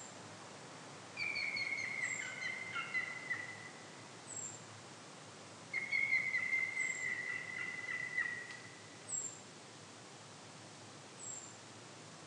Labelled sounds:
Grey-headed Woodpecker (Picus canus)
- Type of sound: song